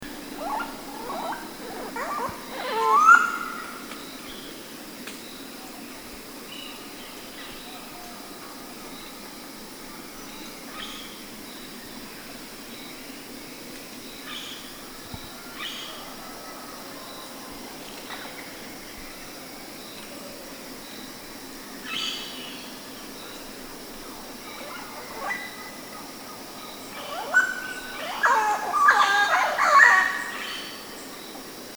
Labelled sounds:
Red-browed Amazon (Amazona rhodocorytha)
- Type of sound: canto
- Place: RPPN Estação Veracel, Porto Seguro-BA, Bahia, Brazil
- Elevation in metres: 80
- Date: 2016-09-14 06:10
- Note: remarks:2 indivíduos; habitat:Mata Atlântica; recorder:Sony PCM-M10; microphone:Sennheiser ME-066; volume setting:6.; weather:Ensolarado